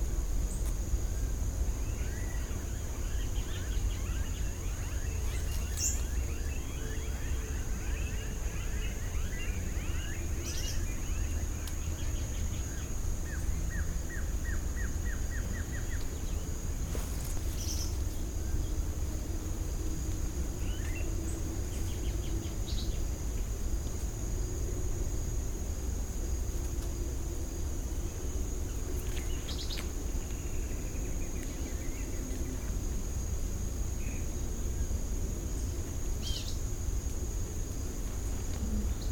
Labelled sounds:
Violaceous Euphonia (Euphonia violacea)
- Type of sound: call